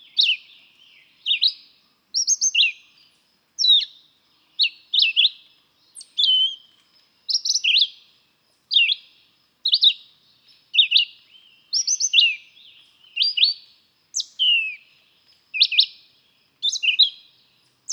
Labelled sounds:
Red-eyed Vireo (Vireo olivaceus)
- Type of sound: song